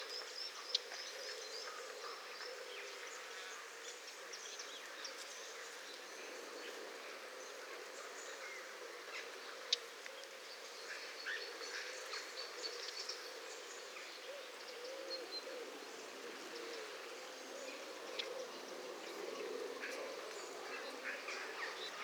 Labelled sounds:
Marsh Warbler (Acrocephalus palustris)
- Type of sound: "tek", call
- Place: Gif-sur-Yvette, Essonne, Île-de-France, France
- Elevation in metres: 70
- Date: 2020-08-02 06:00